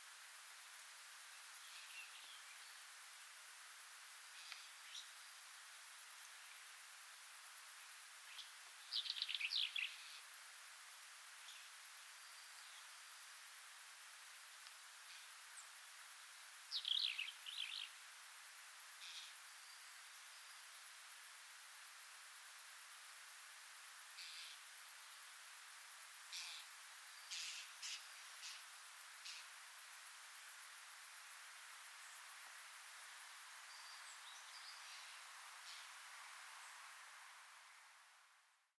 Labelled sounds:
Pied Wheatear (Oenanthe pleschanka)
- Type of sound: song